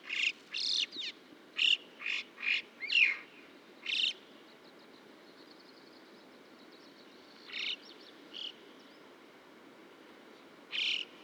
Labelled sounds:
Alpine Chough (Pyrrhocorax graculus)
- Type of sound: call
- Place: Le Reposoir, Haute-Savoie, Auvergne-Rhône-Alpes, France
- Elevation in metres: 2100
- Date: 2020-06-08 7:00